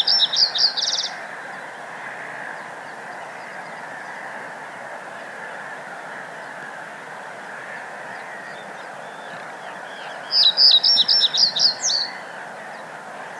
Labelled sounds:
Common Reed Bunting (Emberiza schoeniclus)
- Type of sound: call